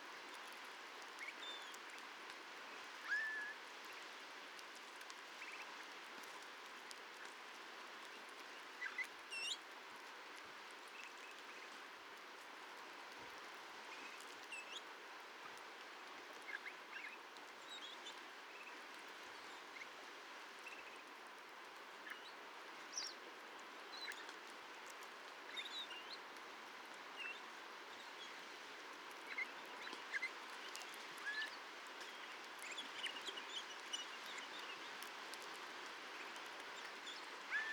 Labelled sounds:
Pine Grosbeak (Pinicola enucleator)
- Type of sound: call